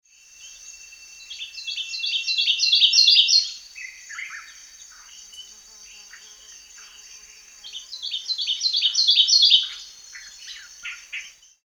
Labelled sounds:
Laura's Woodland Warbler (Phylloscopus laurae)
- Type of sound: song
- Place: Chintumukulu Conservancy, Muchinga Province, Zambia
- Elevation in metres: 1400
- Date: 2020-12-10 00:00